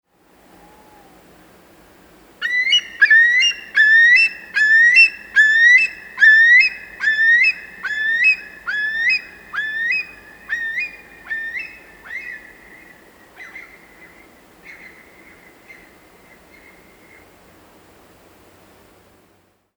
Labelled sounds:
Eurasian Curlew (Numenius arquata)
- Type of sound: call
- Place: Isle of Skye Quarry, Holmfirth, West Yorkshire, England, United Kingdom
- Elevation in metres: 440
- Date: 2021-05-30 03:30
- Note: Unattended nocturnal recording